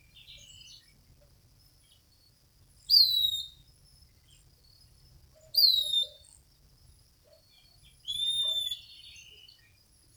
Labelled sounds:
Southern Beardless Tyrannulet (Camptostoma obsoletum)
- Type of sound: song
- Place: Cananéia, Cananéia, São Paulo, Brazil
- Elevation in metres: 10
- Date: 2020-07-21 09:14
- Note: Bird inside bushes